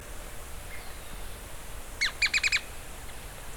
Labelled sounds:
Mouse-colored Tyrannulet (Phaeomyias murina)
- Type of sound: call
- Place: Quibor - Sanare road, Lara, Venezuela
- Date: 2000-07-22 09:00
- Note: ID certainty 90%. (Archiv. tape 111 side A track 21 seq. A)